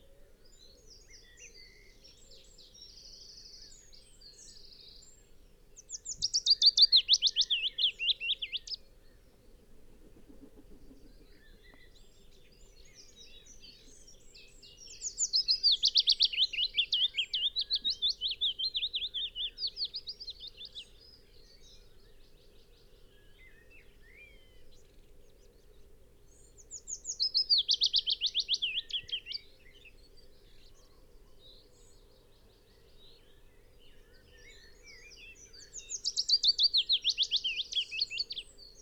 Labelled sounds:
Willow Warbler (Phylloscopus trochilus)
- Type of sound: song